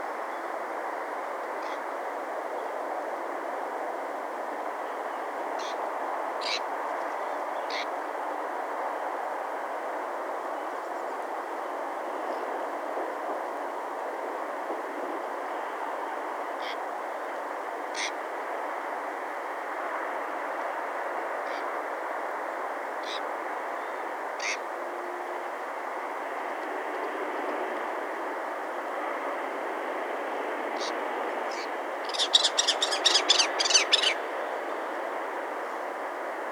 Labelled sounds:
Great Spotted Cuckoo (Clamator glandarius)
- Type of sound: call